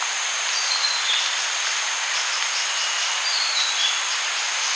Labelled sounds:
Streaked Bulbul (Ixos malaccensis)
- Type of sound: song
- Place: Dairy Farm Nature Park, Singapore
- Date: 2021-11-25 08:47
- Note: Poor recording; evidence of encounter